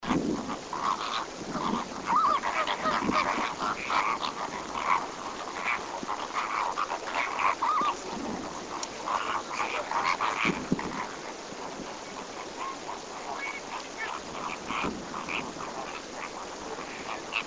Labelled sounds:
Greater Flamingo (Phoenicopterus roseus)
- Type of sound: call
- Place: Oued Massa, Morocco
- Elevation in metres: 0
- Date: 2008-09-15
- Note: A group of seven birds in the estuary next to the sea